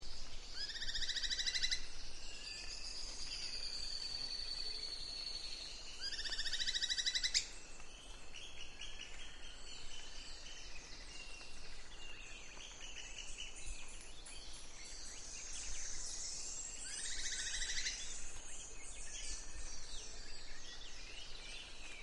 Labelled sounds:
White-throated Spadebill (Platyrinchus mystaceus)
- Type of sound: song
- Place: Mindo, Pichincha, Ecuador
- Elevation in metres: 1200
- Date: 2011-04-18 06:13